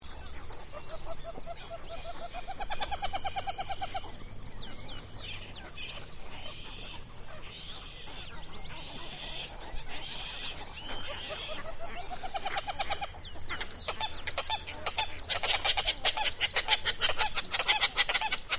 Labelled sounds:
Wattled Jacana (Jacana jacana)
- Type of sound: call
- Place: Reserva Ecológica de Guapi Açu (REGUA), RJ, Brazil
- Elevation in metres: 30
- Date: 2011-11-21 18:28
- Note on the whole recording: Chatter from a foursome of birds at fairly close range in the lilies. Recorded from the footpaths around the large wetlands near the lodge